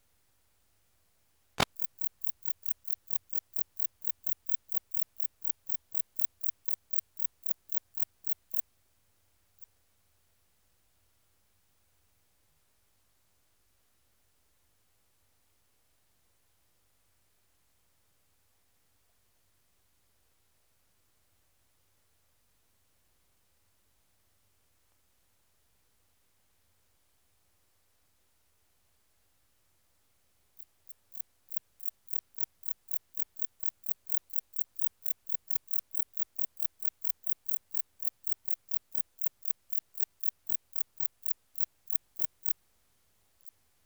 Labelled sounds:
Bog Bush-cricket (Metrioptera brachyptera)
- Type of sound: calling song